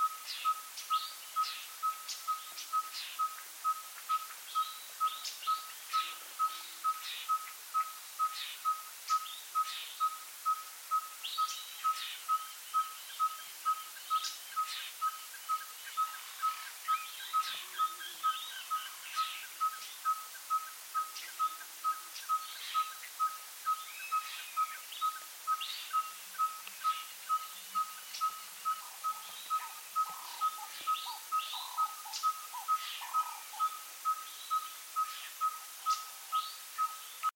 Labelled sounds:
Red-fronted Tinkerbird (Pogoniulus pusillus)
- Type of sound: call